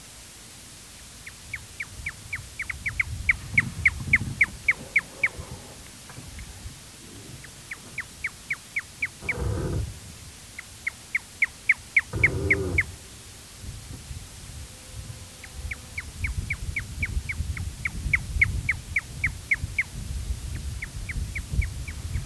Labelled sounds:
Sandy Gallito (Teledromas fuscus)
- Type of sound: song